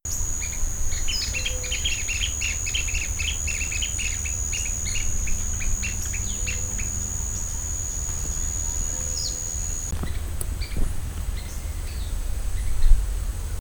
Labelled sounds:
Yellow Tyrannulet (Capsiempis flaveola)
- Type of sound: song
- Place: San Francisco Nature Reserve, Torti, Panama
- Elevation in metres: 320
- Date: 2017-06-06 08:31